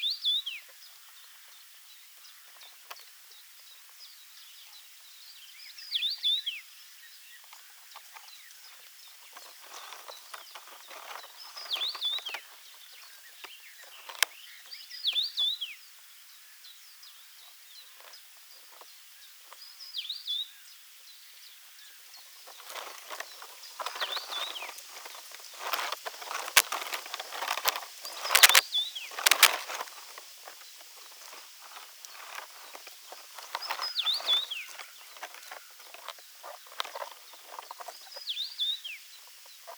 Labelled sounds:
Common Rosefinch (Carpodacus erythrinus)
- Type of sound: song